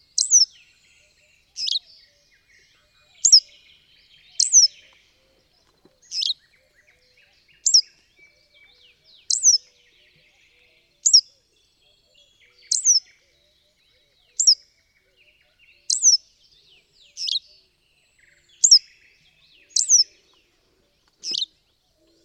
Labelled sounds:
Western Yellow Wagtail (Motacilla flava)
- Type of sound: subsong